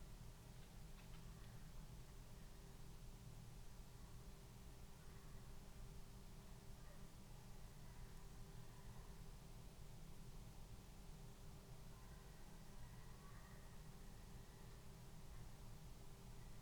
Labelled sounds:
Tawny Owl (Strix aluco)